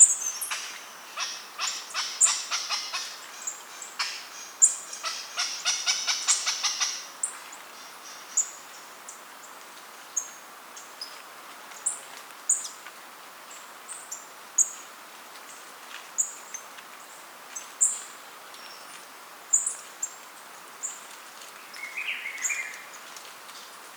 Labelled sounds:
Lineated Foliage-gleaner (Syndactyla subalaris)
- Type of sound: song